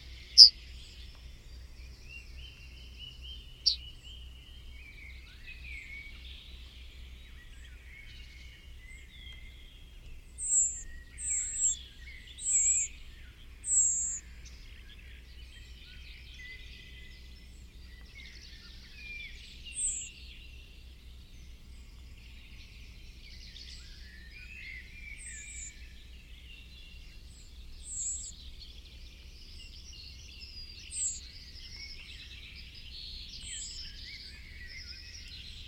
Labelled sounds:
Yellowhammer (Emberiza citrinella)